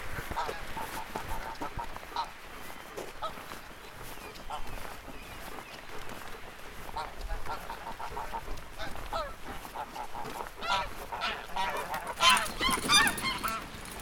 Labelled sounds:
Greylag Goose (Anser anser)
- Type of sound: call
- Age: adult
- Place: Isle of Rum, Scotland, United Kingdom
- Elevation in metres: 0
- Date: 2021-03-14 10:00
- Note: 6 birds on a track getting agitated at human approach then flushing a short distance onto the shore